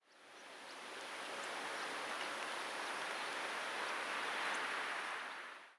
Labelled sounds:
Little Bunting (Emberiza pusilla)
- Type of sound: flight call
- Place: Breskens, Telpost, Netherlands
- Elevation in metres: 10
- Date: 2020-04-04 08:38